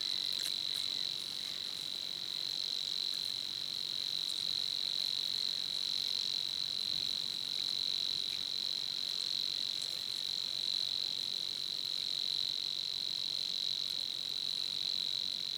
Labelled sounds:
Savi's Warbler (Locustella luscinioides)
- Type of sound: song
- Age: adult
- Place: Gmina Poniec (near Pudliszki), Gostyń County, Greater Poland Voivodeship, Poland
- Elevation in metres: 90
- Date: 2023-04-30 08:30
- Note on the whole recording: Small reed bed among wet meadows in a small river valley. No edit